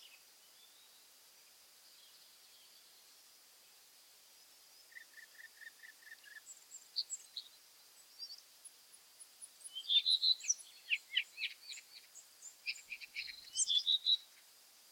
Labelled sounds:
Semicollared Flycatcher (Ficedula semitorquata)
- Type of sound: song